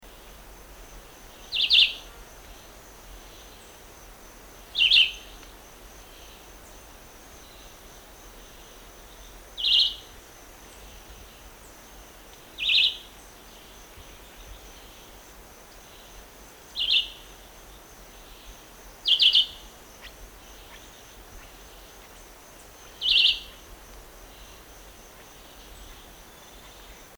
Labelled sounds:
Chivi Vireo (Vireo chivi)
- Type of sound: song
- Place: Sao Paulo; Fazenda Capricornia, near Ubatuba, Brazil
- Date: 1997-12-20
- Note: Previously published on AVoCet as AV8186. Certainty: 100%. ID determined by: not specifically indicated; recordist normally sees birds recorded and indicates if any question; familiar. GPS: estimate from Google Earth